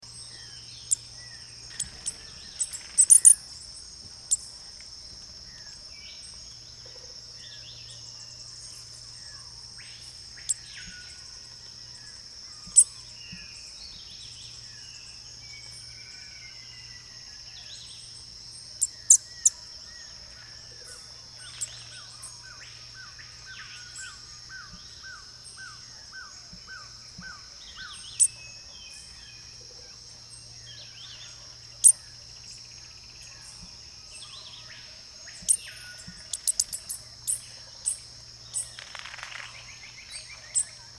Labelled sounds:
Opal-crowned Tanager (Tangara callophrys)
- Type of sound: call
- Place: Yasuní Research Station, Parque Nacional Yasuní, Orellana, Ecuador
- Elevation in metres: 250
- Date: 2010-08-18 06:30